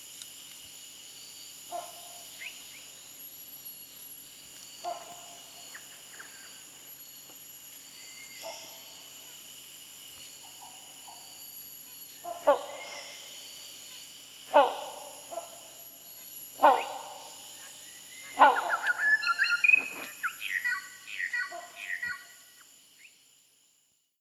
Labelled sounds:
Rhinoceros Hornbill (Buceros rhinoceros)
- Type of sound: call